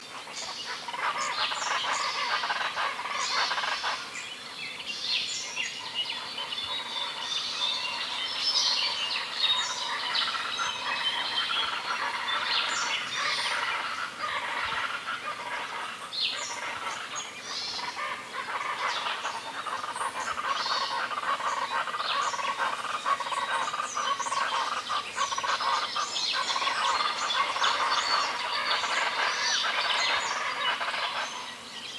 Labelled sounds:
West Mexican Chachalaca (Ortalis poliocephala)
- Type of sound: dawn chorus
- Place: El Jacal de San Antonio area, Colima, Mexico
- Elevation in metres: 1000
- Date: 2002-03-27 06:00
- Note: ID certainty 100%. (Archiv. tape 142 side B track 3 seq. A)